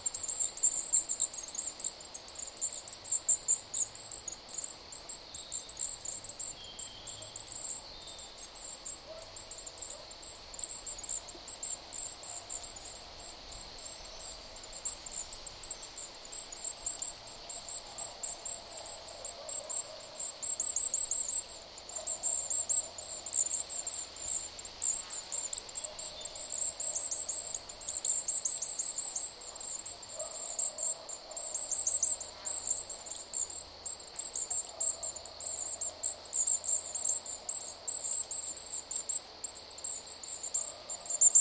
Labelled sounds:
Common Firecrest (Regulus ignicapilla)
- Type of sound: call